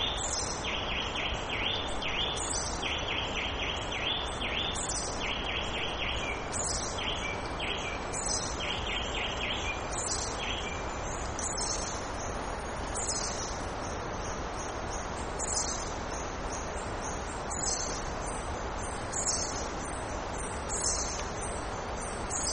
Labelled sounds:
Ochre-breasted Tanager (Chlorothraupis stolzmanni)